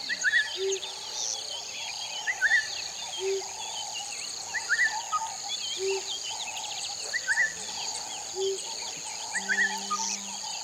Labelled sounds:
Southern Boubou (Laniarius ferrugineus)
- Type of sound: duet